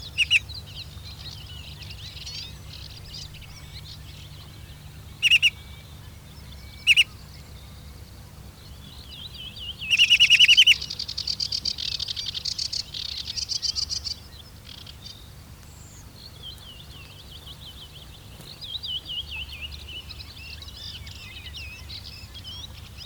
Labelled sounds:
Sedge Warbler (Acrocephalus schoenobaenus)